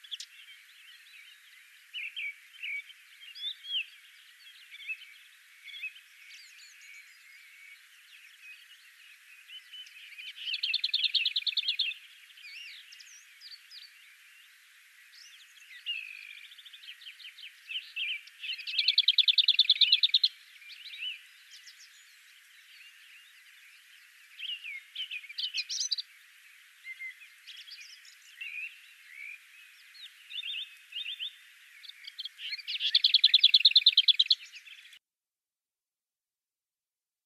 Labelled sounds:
Lesser Whitethroat (Curruca curruca)
- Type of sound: song